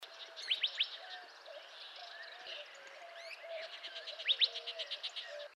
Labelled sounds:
Curve-billed Thrasher (Toxostoma curvirostre)
- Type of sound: call
- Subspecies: maculatum
- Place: Presa Chiculi, Rio Yaqui, Sonora, Mexico
- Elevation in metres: 40
- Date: 2018-05-09 05:10